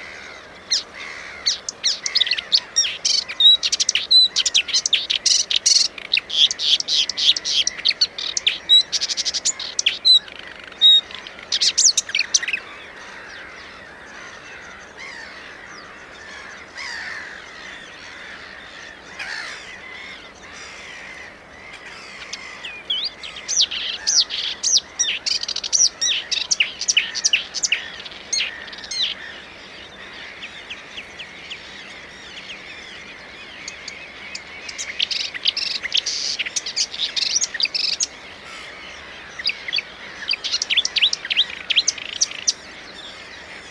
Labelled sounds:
Marsh Warbler (Acrocephalus palustris)
- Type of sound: song